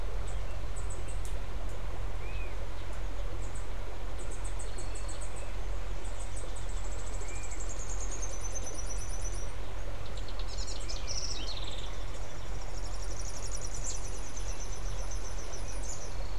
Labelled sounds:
Grassland Yellow Finch (Sicalis luteola)
- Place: Estero Angachilla, Valdivia., Chile
- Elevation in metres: 10
- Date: 2022-12-30 16:00